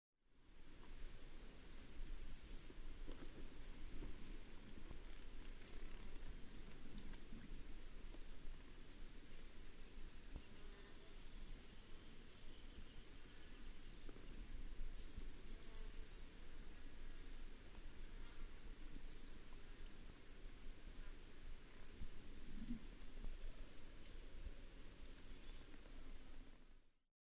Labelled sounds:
Green Jery (Neomixis viridis)
- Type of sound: call, song
- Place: Bemanevika, Mahajanga, Madagascar
- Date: 2012-10-07 09:00